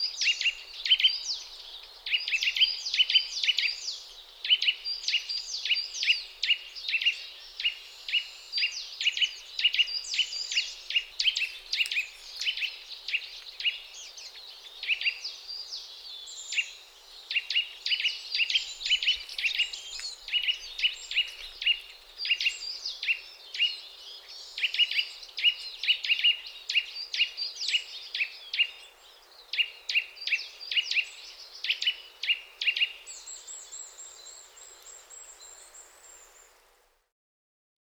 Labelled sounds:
Eurasian Nuthatch (Sitta europaea)
- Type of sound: call